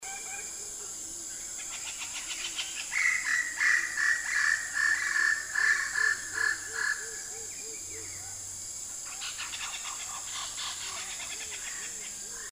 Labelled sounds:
Rufous-bellied Kookaburra (Dacelo gaudichaud)
- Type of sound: call, song
- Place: Kiunga Km17 on road to Tabubil, Papua New Guinea
- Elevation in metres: 200
- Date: 2009-07-15 10:30